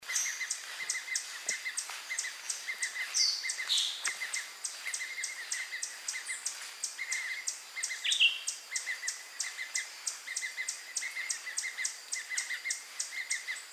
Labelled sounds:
Rufous-margined Antwren (Herpsilochmus rufimarginatus)
- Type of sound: alarm call
- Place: RPPN Estação Veracel, Porto Seguro, Bahia, Brazil
- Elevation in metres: 90
- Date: 2013-01-29 10:00
- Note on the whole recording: Various species mobbing Glaucidium imitation about 10-12m up in subcanopy of white sand forest. 'Pew-pew' calls are those of interest